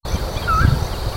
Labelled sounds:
Short-tailed Nighthawk (Lurocalis semitorquatus)
- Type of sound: song
- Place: Campo Largo, Campo Largo, Parana, Brazil
- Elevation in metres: 950
- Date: 2013-10-23 19:30